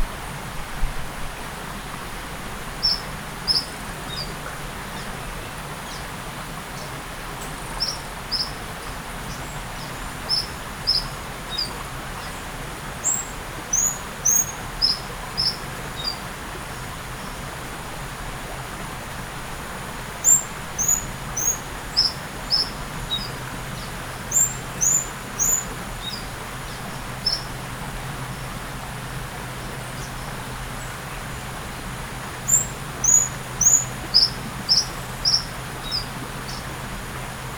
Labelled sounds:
Scaly-breasted Hummingbird (Phaeochroa cuvierii)
- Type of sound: song